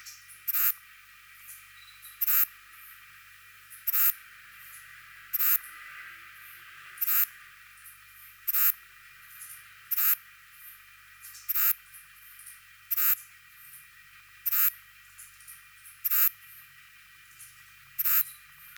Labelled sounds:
Ephippiger diurnus
- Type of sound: calling song
- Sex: male
- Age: adult
- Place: Lussan noerdl. Nimes, France
- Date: 1980-09-19
- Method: studio recording
- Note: Filename: epep8012.wav; tape no.: U21/80g